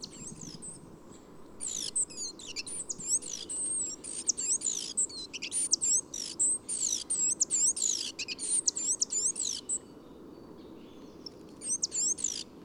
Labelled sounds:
Great Tit (Parus major)